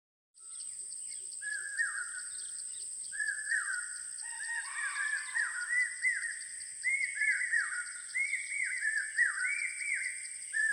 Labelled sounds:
Common Hawk-Cuckoo (Hierococcyx varius)
- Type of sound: aberrant, call
- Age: adult
- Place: Gelephu, Bhutan
- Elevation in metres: 221
- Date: 2020-04-29 04:30